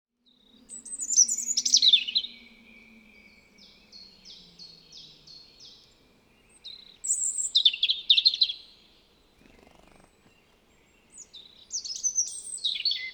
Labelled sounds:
European Robin (Erithacus rubecula)
- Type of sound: song
- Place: Belvis, Aude, Occitanie, France
- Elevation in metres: 1000
- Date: 2023-04-09 10:55
- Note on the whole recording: r05 + esm standard stereo (aom5024)